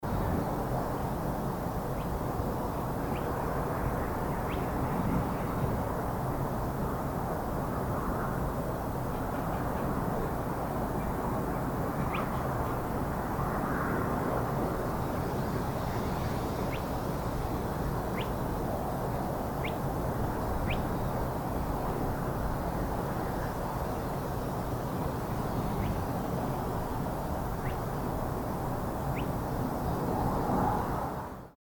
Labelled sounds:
Spotted Crake (Porzana porzana)
- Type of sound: nocturnal flight call
- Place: Pihlajamäki, Helsinki, Uusimaa, Finland
- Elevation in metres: 40
- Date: 2021-05-27 01:00